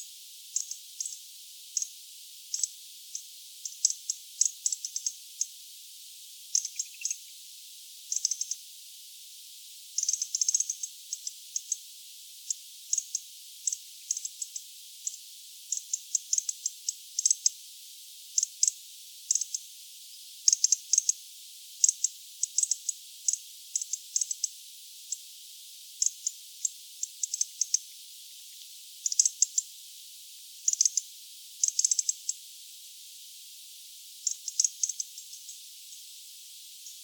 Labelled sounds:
European Robin (Erithacus rubecula)
- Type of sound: call